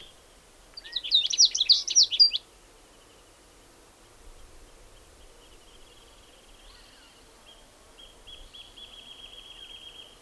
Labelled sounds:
Bell's Sparrow (Artemisiospiza belli)
- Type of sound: song
- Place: Blue Ridge Road, Solano County, California, United States
- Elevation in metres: 800
- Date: 2017-05-05 07:00